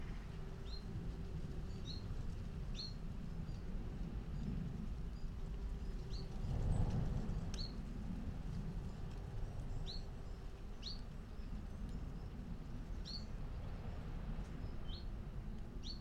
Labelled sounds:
Common Chiffchaff (Phylloscopus collybita)
- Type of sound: call
- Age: juvenile
- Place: Arklow, Wicklow, County Wicklow, Ireland
- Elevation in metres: 20
- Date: 2022-07-27 09:30